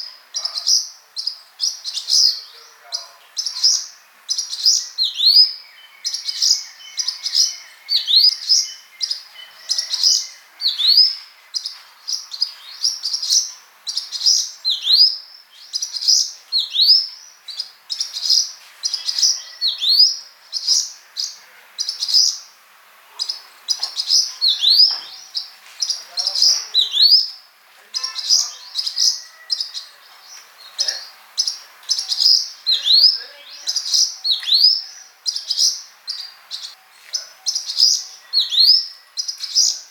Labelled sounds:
Wire-tailed Swallow (Hirundo smithii)
- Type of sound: call